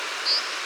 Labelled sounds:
Brown Dipper (Cinclus pallasii)
- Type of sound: call
- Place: Qijiawan River, Taiwan
- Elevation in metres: 1900
- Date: 2020-01-20 16:00
- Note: Short call. Recorded when the bird was flying by